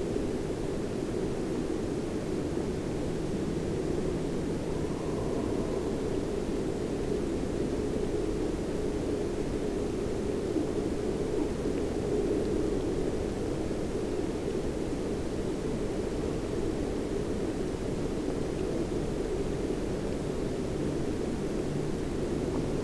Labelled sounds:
Ural Owl (Strix uralensis)